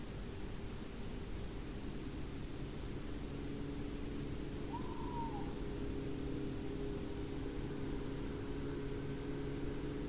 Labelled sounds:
Tawny Owl (Strix aluco)
- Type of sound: call
- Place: Roosendaal, Roosendaal, Noord-Brabant, Netherlands
- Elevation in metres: 10
- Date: 2020-10-02 05:00